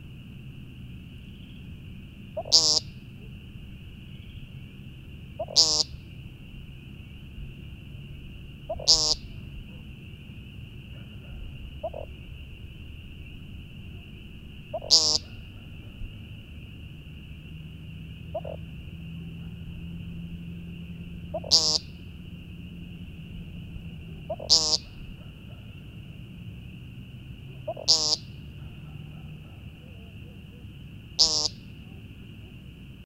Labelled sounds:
American Woodcock (Scolopax minor)